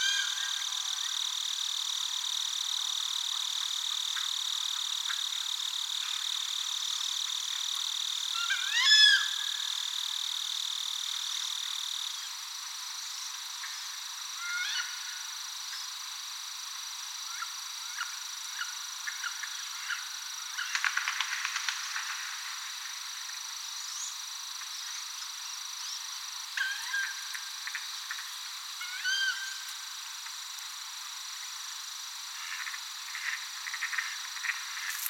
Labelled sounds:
Wood Duck (Aix sponsa)
- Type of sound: call